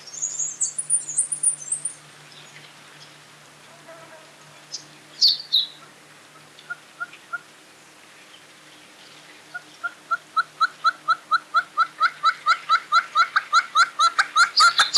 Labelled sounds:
Western Red-billed Hornbill (Tockus kempi)
- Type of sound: song